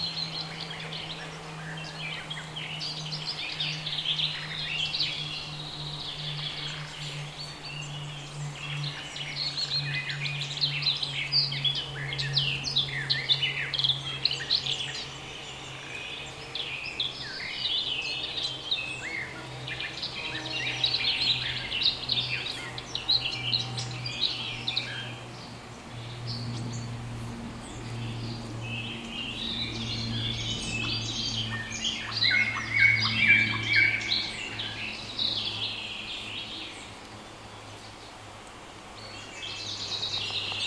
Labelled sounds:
Garden Warbler (Sylvia borin)
- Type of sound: song